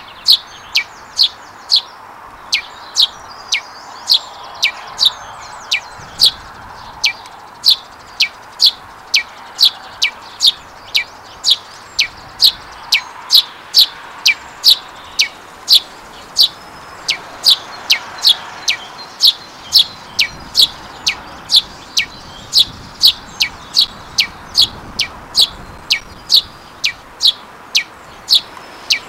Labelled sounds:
Eurasian Tree Sparrow (Passer montanus)
- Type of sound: call